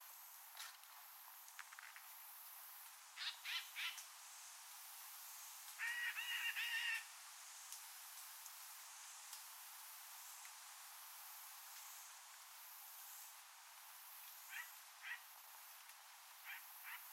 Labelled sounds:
Northern Mountain Cacique (Cacicus leucoramphus)
- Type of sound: call, song
- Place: AICA La Patasola, Vereda Boquía, Salento, Quindio, Colombia
- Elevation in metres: 2300
- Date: 2012-07-22 14:30
- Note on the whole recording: Ref OHM100U. A Grouo of five birds two in Pinus plantation. 10-40m to Mic. Montane Forest